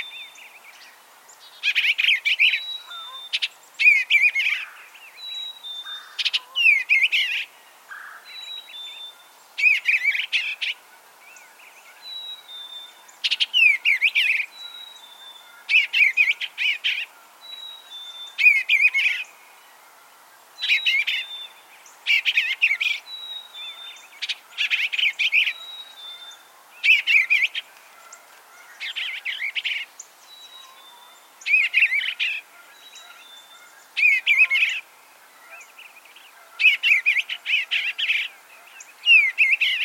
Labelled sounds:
Eastern Bluebird (Sialia sialis)
- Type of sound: song